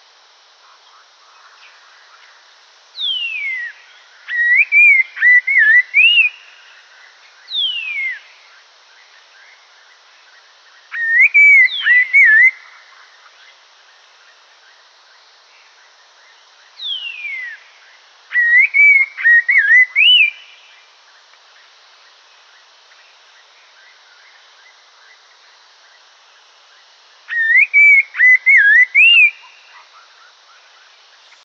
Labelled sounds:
Red-faced Liocichla (Liocichla phoenicea)
- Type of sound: song